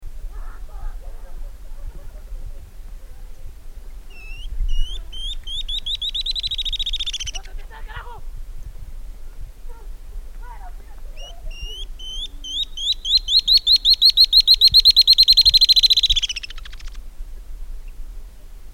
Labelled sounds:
Vilcabamba Thistletail (Asthenes vilcabambae)
- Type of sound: song
- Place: Provincia de La Convención, Cuzco, Peru
- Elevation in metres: 3700
- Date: 2016-09-22 17:30
- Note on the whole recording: In response to playback. In low, wet, scrubby, paramo/puna type vegetation at the edge of agriculture. Right at the pass/road fork above the town of Vilcabamba proper. All recordings from this location are the same 1-2 individual(s)